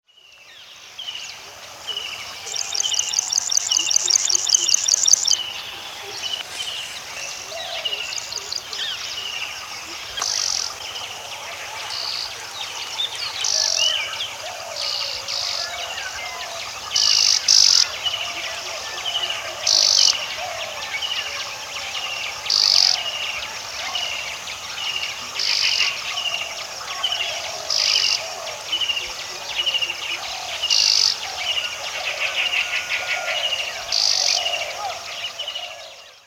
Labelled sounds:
Delicate Prinia (Prinia lepida)
- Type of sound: song
- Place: Kosi Tappu, Nepal
- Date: 2001-03-27